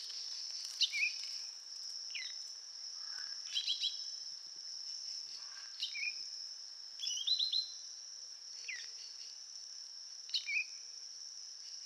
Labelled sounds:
Thick-billed Euphonia (Euphonia laniirostris)